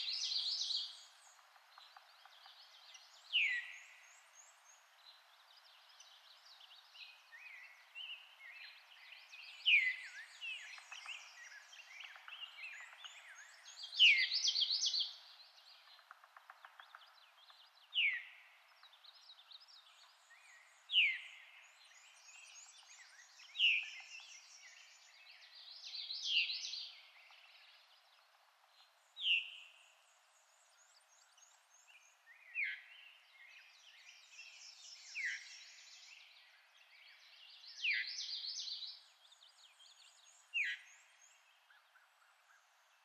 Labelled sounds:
Veery (Catharus fuscescens)